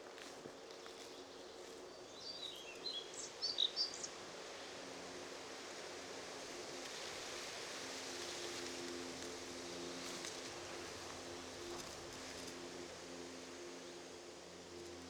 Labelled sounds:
European Pied Flycatcher (Ficedula hypoleuca)
- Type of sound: song